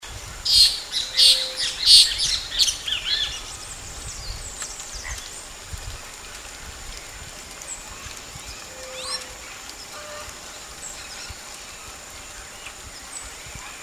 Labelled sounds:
Sulphury Flycatcher (Tyrannopsis sulphurea)
- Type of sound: song
- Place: Puerto Lopez, Meta, Colombia
- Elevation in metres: 170
- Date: 2013-03-02 11:30